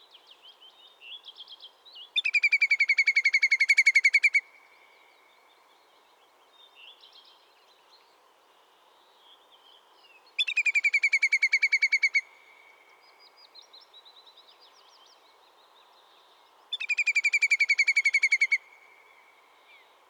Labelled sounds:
Eurasian Whimbrel (Numenius phaeopus)